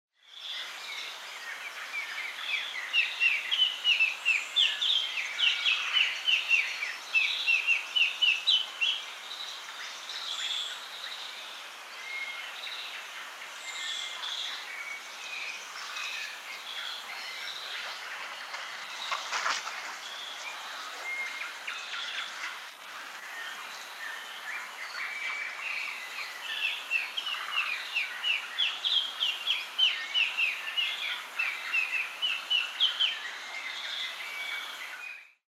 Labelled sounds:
Grey-throated White-eye (Zosterops rendovae)
- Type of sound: Call
- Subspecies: hamlini
- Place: Aiope headwaters, Kunua District, Autonomous Region of Bougainville, Papua New Guinea
- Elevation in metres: 1550
- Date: 2019-10-31 06:15